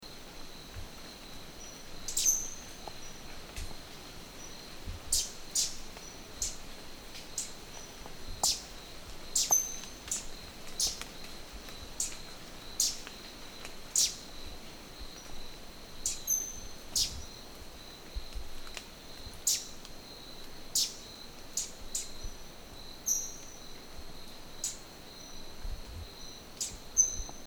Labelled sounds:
Wedge-billed Woodcreeper (Glyphorynchus spirurus)
- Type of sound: call
- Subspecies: cuneatus
- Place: Porto Seguro, Bahia, Brazil
- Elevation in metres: 80
- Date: 2012-05-17 06:30